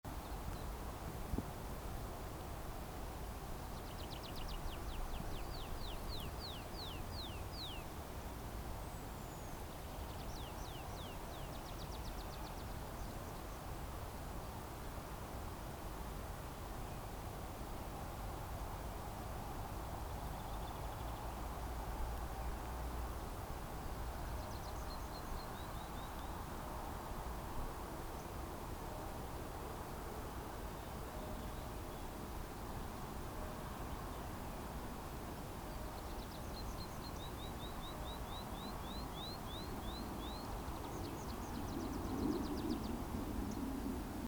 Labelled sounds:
Tree Pipit (Anthus trivialis)
- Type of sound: song
- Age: adult
- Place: Lörrach (near Fröhnd), Freiburg, Baden-Württemberg, Germany
- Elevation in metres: 750
- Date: 2021-05-14 08:59